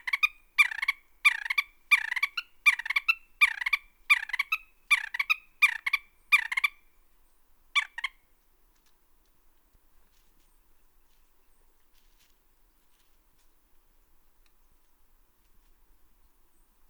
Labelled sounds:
Junin Tapaculo (Scytalopus gettyae)
- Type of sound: call